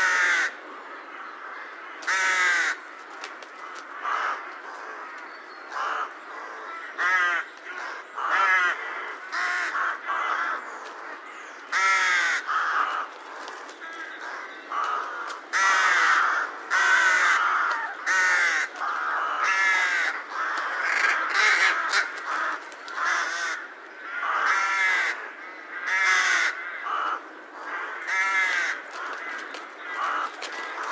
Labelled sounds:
Rook (Corvus frugilegus)
- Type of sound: call